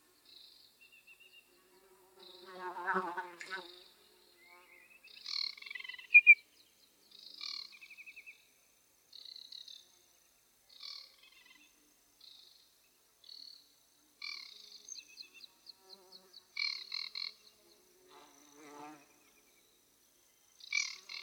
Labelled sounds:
Aquatic Warbler (Acrocephalus paludicola)
- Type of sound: song